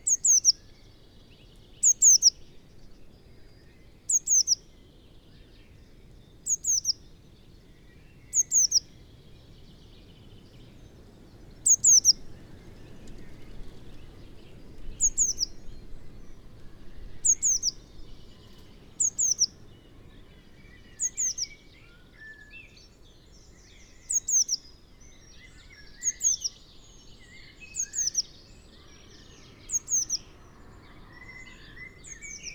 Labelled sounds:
Eurasian Blue Tit (Cyanistes caeruleus)
- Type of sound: song